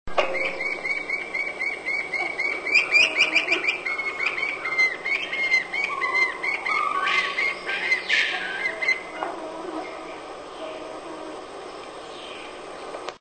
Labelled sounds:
Brown-banded Puffbird (Notharchus ordii)
- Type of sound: song
- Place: Allpahuayo Mishana Reserve. Loreto, Peru
- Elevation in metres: 100
- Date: 2008-05-14